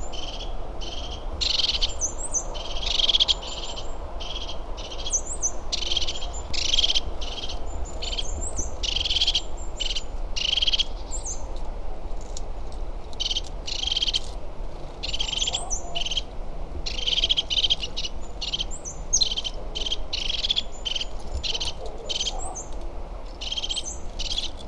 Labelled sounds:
European Crested Tit (Lophophanes cristatus)
- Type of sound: call